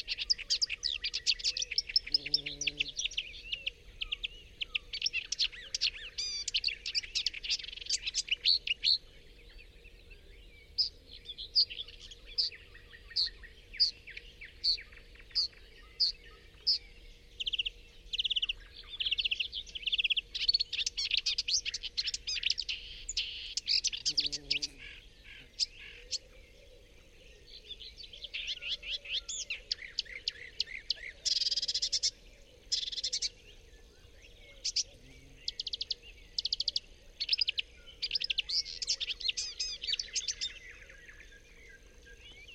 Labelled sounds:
Marsh Warbler (Acrocephalus palustris)
- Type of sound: song